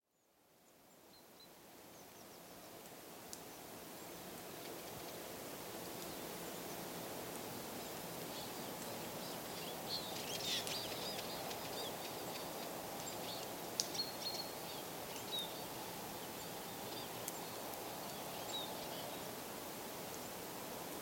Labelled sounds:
Eurasian Siskin (Spinus spinus)
- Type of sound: call, flight call, song
- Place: Santa Marinha (near Santa Marta da Montanha), Ribeira de Pena, Vila Real, Portugal
- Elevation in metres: 1000
- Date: 2021-01-14 10:00